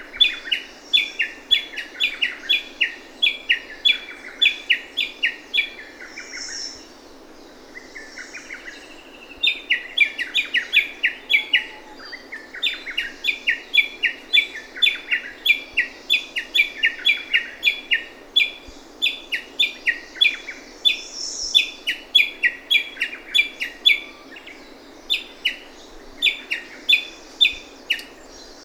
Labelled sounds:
Japanese Bush Warbler (Horornis diphone)
- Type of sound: call